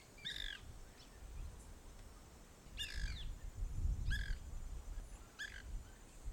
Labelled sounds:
White Woodpecker (Melanerpes candidus)
- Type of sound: song
- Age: adult
- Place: Piedras Blancas, La Paz Department, Entre Ríos, Entre Rios, Argentina
- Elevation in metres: 20
- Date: 2022-02-22 16:30